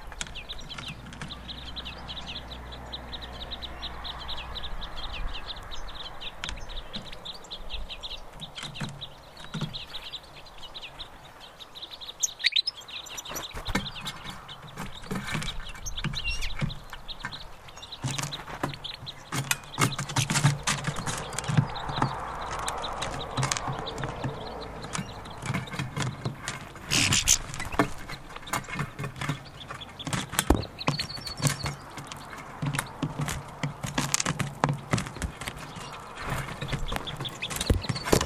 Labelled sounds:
European Goldfinch (Carduelis carduelis)